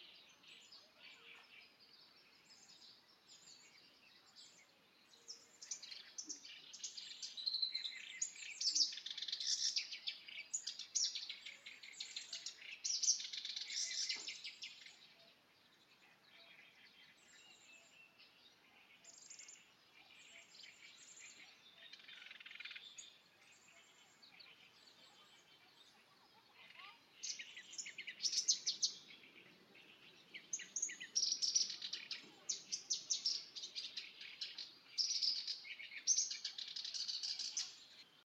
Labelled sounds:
Black-browed Reed Warbler (Acrocephalus bistrigiceps)
- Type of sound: song